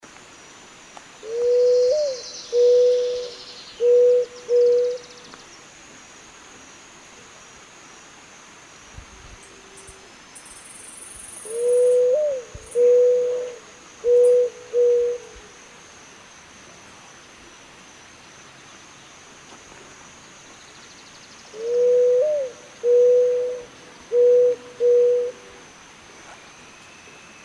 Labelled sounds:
Zenaida Dove (Zenaida aurita)
- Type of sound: song
- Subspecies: zenaida
- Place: Susua State Forest, Puerto Rico
- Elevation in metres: 300
- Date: 2009-04-01 18:45
- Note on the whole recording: Natural vocalization from unseen individual from Clusia and bamboo thicket on ridge in semi-deciduous dry scrub